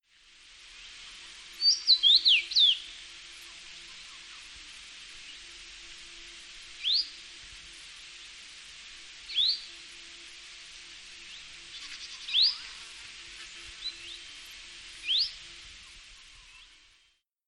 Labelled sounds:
Common Rosefinch (Carpodacus erythrinus)
- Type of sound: call, subsong
- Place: Rönnskär Bird Observatory, Kirkkonummi, Uusimaa, Finland
- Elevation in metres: 10
- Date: 2020-08-09 06:05